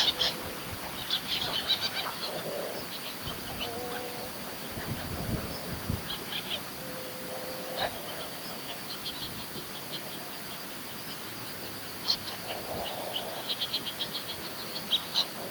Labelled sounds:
Galapagos Petrel (Pterodroma phaeopygia)